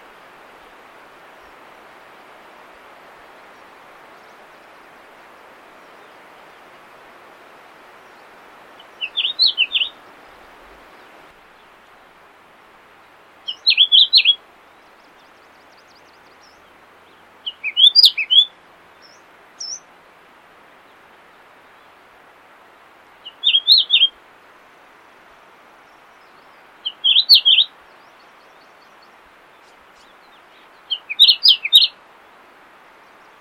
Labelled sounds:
Bianchi's Warbler (Phylloscopus valentini)
- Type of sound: song